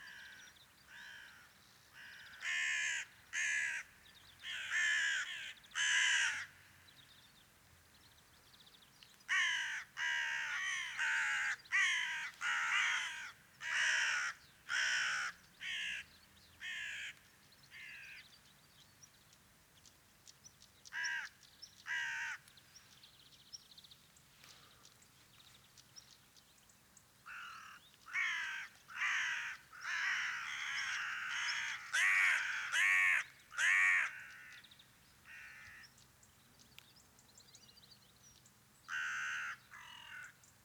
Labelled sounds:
Hooded Crow (Corvus cornix)
- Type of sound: flight call
- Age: adult
- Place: Karmilos Hill, Chania, Crete, Decentralized Administration of Crete, Greece
- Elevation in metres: 90
- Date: 2024-01-25 08:41